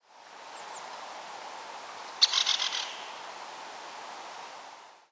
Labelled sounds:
Great Spotted Woodpecker (Dendrocopos major)
- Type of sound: alarm call
- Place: Reinse, Saarde Parish, Pärnu maakond, Estonia
- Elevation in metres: 40
- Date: 2023-09-25 10:00